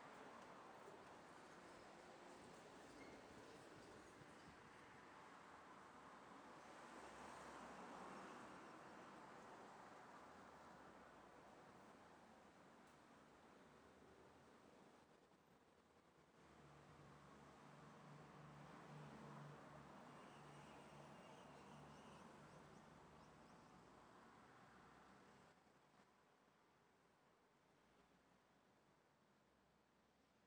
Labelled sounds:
Common Myna (Acridotheres tristis)
- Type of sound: song